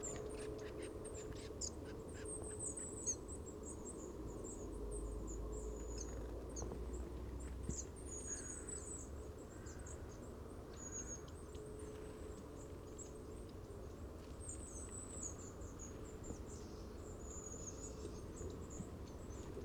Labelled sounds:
Long-tailed Tit (Aegithalos caudatus)
- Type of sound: call
- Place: Saint-Léger-en-Yvelines, Yvelines, Île-de-France, France
- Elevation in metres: 140
- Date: 2015-11-14 11:30
- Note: Small flock calling